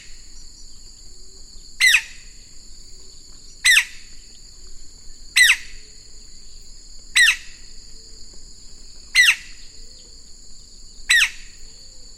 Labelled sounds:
White-bellied Woodpecker (Dryocopus javensis)
- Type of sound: call